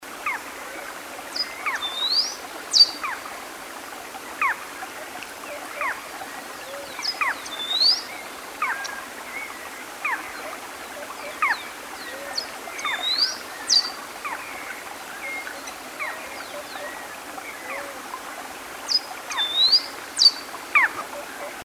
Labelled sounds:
Pampa Finch (Embernagra platensis)
- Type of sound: song
- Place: Itatiaia National Park. Agulhas Negras road, Brazil
- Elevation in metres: 2100
- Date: 1997-09-19 09:30
- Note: Brejo da Lapa - calling in middle of marsh